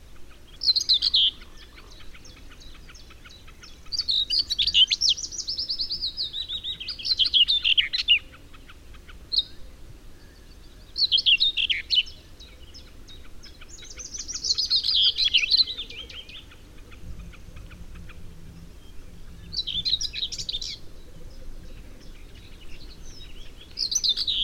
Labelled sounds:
Common Whitethroat (Curruca communis)
- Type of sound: song